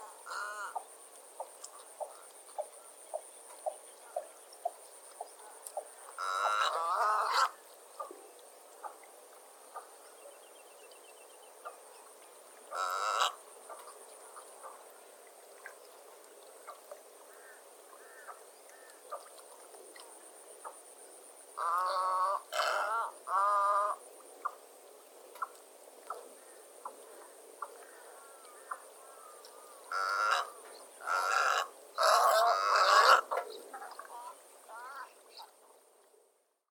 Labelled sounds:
Little Egret (Egretta garzetta)